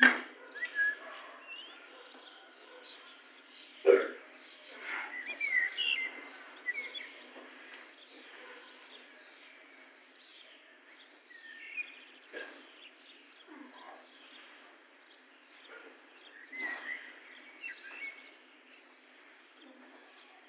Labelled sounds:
Common Blackbird (Turdus merula)
- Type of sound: song